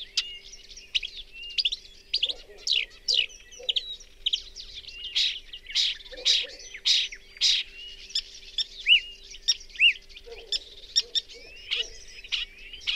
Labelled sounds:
Marsh Warbler (Acrocephalus palustris)
- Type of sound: song